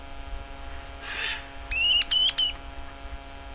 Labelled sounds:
Rufous-crowned Elaenia (Elaenia ruficeps)
- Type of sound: call
- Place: Caracaraí, Roraima, Brazil
- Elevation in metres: 60
- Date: 2018-01-27 06:30